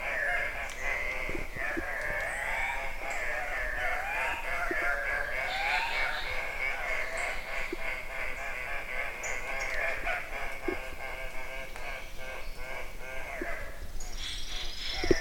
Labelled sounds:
Andean Cock-of-the-rock (Rupicola peruvianus)
- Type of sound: call
- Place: Canaan - Ratachal 1, Peru
- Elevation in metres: 2100
- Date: 2022-07-07 09:00